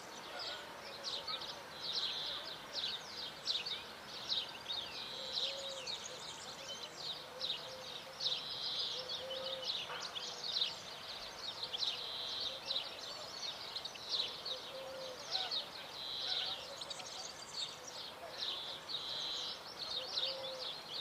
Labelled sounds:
European Goldfinch (Carduelis carduelis)